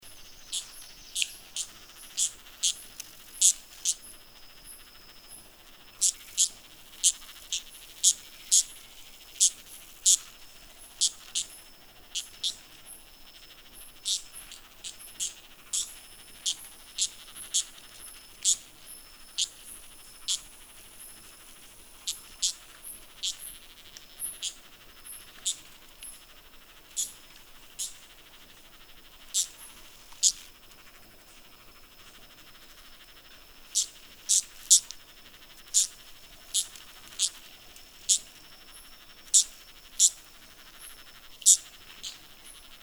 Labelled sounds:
Rufous-vented Whitetip (Urosticte ruficrissa)
- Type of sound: call
- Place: Santa Cecilia track, above Paquisha, Zamora-Chinchipe, Ecuador
- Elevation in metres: 1600
- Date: 2011-08-09 16:10
- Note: natural vocalization; single call notes from a female bird foraging at some flowers